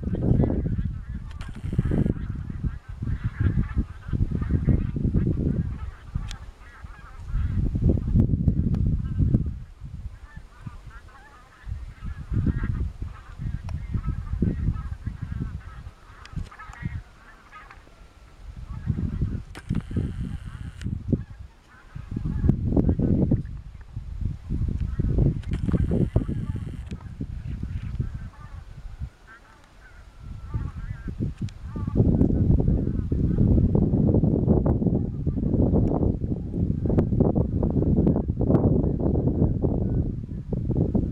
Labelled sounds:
Greater White-fronted Goose (Anser albifrons)
- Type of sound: flight call